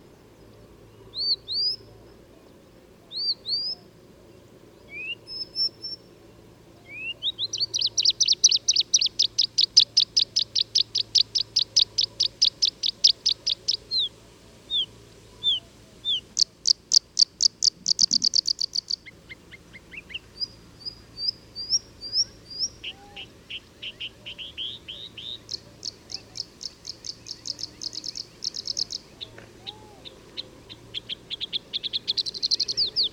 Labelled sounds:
Singing Bush Lark (Mirafra cantillans)